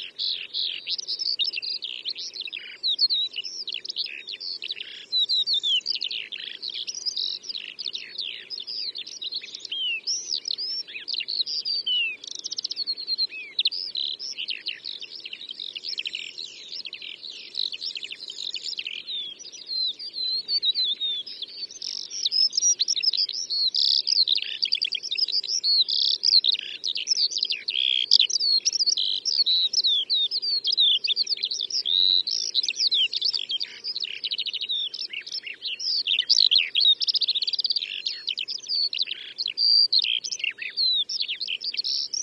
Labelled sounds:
Eurasian Skylark (Alauda arvensis)
- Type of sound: song